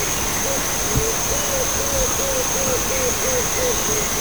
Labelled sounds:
Eastern Bronze-naped Pigeon (Columba delegorguei)
- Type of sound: song
- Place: Ukami Forest, Udzungwa Mts, Iringa Region, Tanzania
- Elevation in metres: 1400
- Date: 2002-12-28
- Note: A volume increase applied